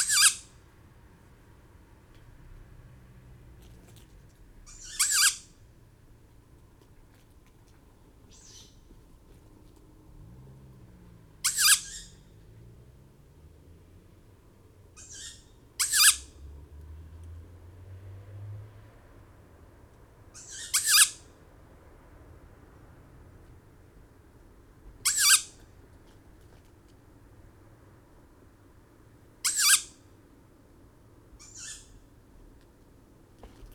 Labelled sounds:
Tawny Owl (Strix aluco)
- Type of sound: begging call